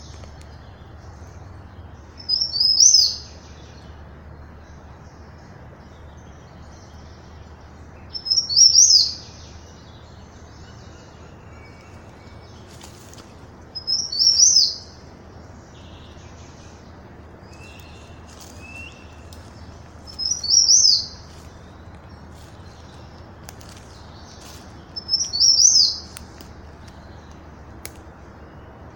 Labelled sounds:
Isthmian Wren (Cantorchilus elutus)
- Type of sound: song
- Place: Costa del Este, near Panama City, Panama
- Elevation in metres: 0
- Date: 2020-04-30 07:40